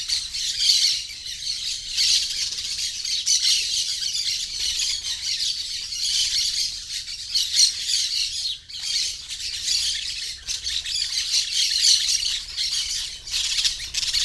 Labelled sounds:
Yellow-chevroned Parakeet (Brotogeris chiriri)
- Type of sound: song